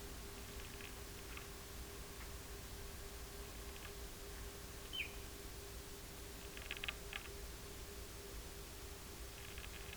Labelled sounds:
Little Ringed Plover (Charadrius dubius)
- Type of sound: nocturnal flight call
- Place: Minnertsga, Waadhoeke, Friesland, Netherlands
- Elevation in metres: 0
- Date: 2022-07-12 02:00